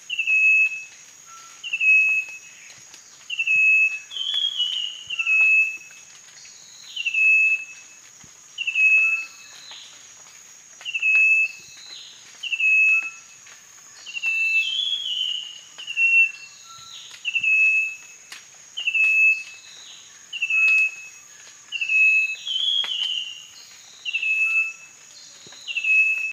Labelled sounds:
Striped Wren-Babbler (Kenopia striata)
- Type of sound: song